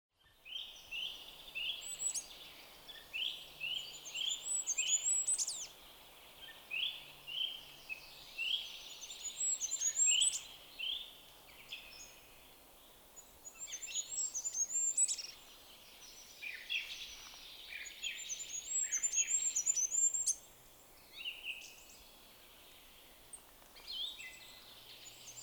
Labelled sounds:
Goldcrest (Regulus regulus)
- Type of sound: song
- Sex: male
- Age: adult
- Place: Kolodno, Knyszynska Forest, Poland
- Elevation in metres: 130
- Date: 2024-04-01 11:00
- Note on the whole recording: habitat: temperate coniferous forest; behaviour: male singing from a spruce